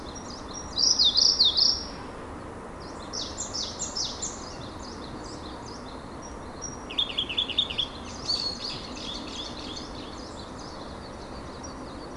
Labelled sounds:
Siberian Blue Robin (Larvivora cyane)
- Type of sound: song
- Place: Wolpyeong-dong area, West Daejeon, South Korea
- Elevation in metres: 80
- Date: 2014-04-23 08:30